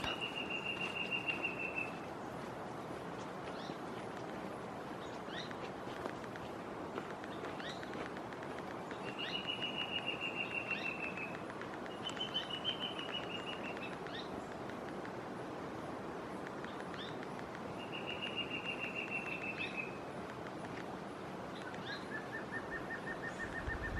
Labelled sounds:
Western Fire-eye (Pyriglena maura)
- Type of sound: song
- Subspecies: castanoptera
- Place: V/ Patoyaco San Francisco, Putumayo, Colombia
- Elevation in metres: 1900
- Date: 2015-10-30 10:30